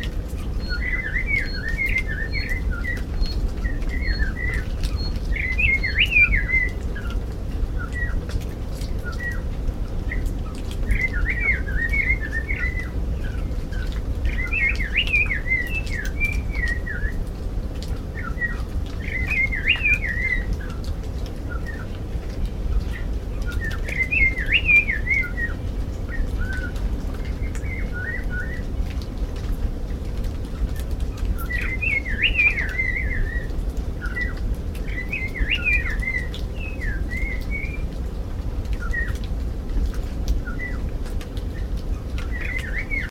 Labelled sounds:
Red-capped Robin-Chat (Cossypha natalensis)